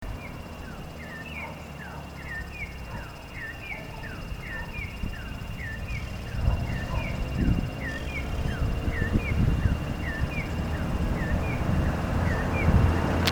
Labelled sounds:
Yellow-tailed Oriole (Icterus mesomelas)
- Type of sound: song
- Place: Hotel & Restaurante El Rancho, Santa Cruz de Yojoa, Departamento de Cortés, Honduras
- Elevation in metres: 600
- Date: 2018-03-07 15:30